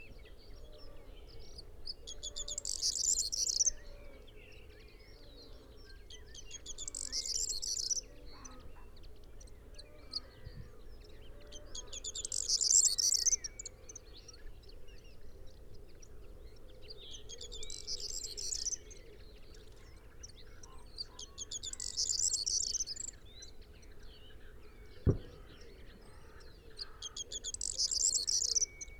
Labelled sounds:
Corn Bunting (Emberiza calandra)
- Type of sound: song